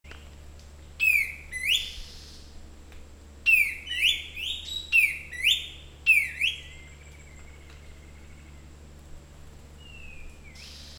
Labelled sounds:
Varzea Schiffornis (Schiffornis major)
- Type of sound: song
- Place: Novo Airao, Amazonas, Brazil
- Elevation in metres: 20
- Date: 2012-10-27 09:30